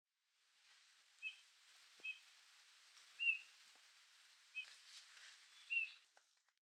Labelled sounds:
Eurasian Bullfinch (Pyrrhula pyrrhula)
- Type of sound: call
- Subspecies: pyrrhula
- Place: Raahe, Raahe, Pohjois-Pohjanmaa, Finland
- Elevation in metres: 0
- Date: 2024-04-07 10:11